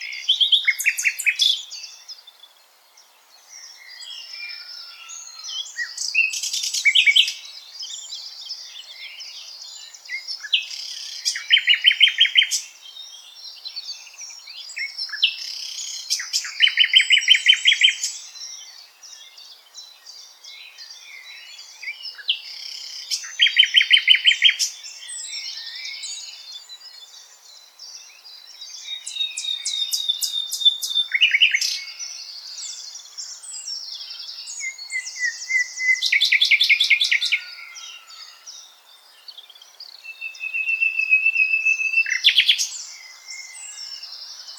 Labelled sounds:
Common Nightingale (Luscinia megarhynchos)
- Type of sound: song